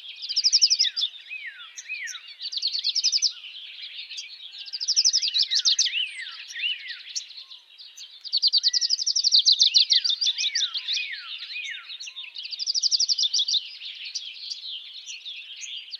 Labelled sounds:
Lucy's Warbler (Leiothlypis luciae)